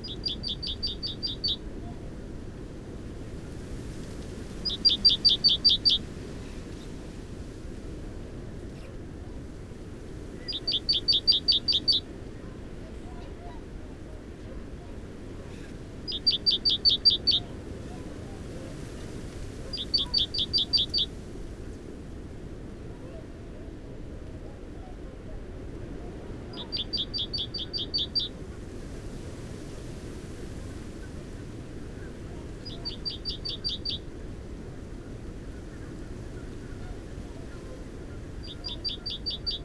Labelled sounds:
Great Tit (Parus major)
- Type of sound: call